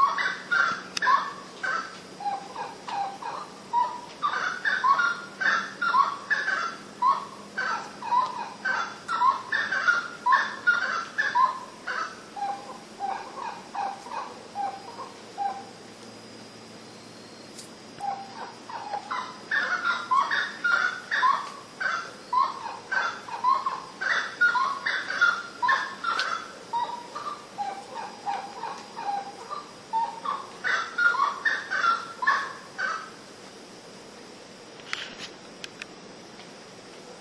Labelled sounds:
Grey-cowled Wood Rail (Aramides cajaneus)
- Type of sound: song